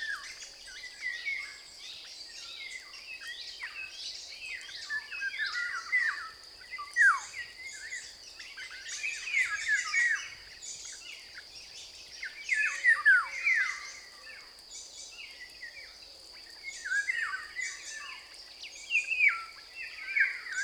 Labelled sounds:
Eurasian Golden Oriole (Oriolus oriolus)